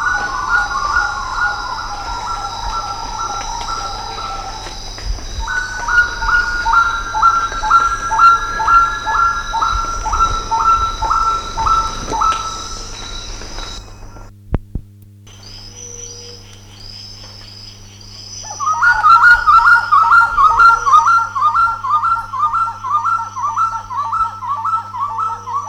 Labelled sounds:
Rufous-fronted Wood Quail (Odontophorus erythrops)
- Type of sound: song